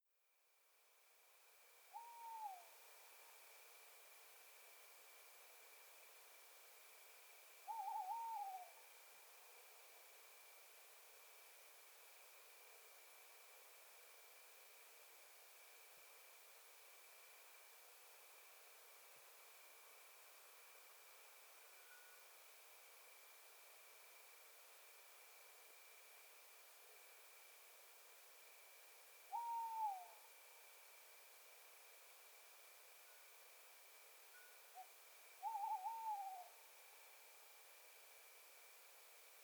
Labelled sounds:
Tawny Owl (Strix aluco)
- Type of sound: song
- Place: Lurcy-Lévis, Allier, Auvergne-Rhône-Alpes, France
- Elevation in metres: 240
- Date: 2015-08-07 23:24